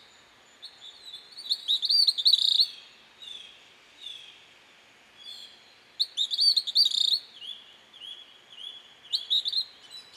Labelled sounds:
Grey Kingbird (Tyrannus dominicensis)
- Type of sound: dawn song